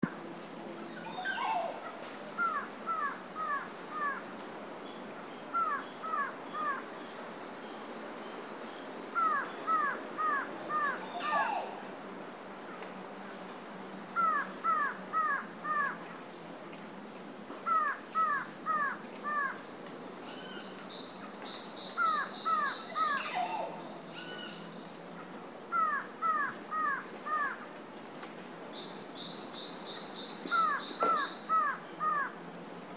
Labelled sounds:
Black-crowned Antshrike (Thamnophilus atrinucha)
- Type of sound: call
- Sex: male
- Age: adult
- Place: Yard, Boca del Drago, Isla Colon, Bocas del Toro, Panama
- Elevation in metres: 10
- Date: 2019-10-22 11:00
- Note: Foraging pair off our deck in the forest